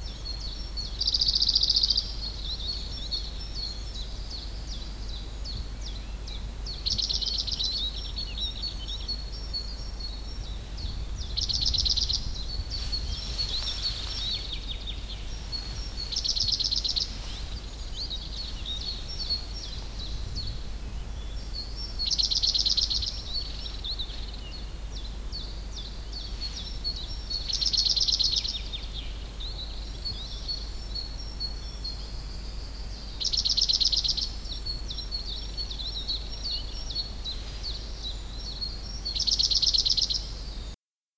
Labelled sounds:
Cirl Bunting (Emberiza cirlus)
- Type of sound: song